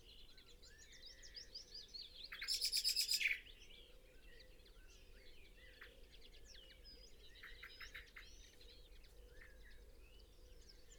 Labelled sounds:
Common Whitethroat (Curruca communis)
- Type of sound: song